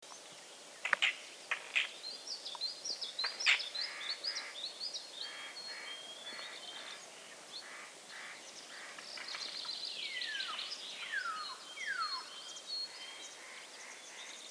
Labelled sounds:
Spotted Nutcracker (Nucifraga caryocatactes)
- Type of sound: call, song
- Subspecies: macrorhynchos
- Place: Ongudaysky District, Altay, Russian Federation
- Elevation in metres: 2000
- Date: 2013-06-29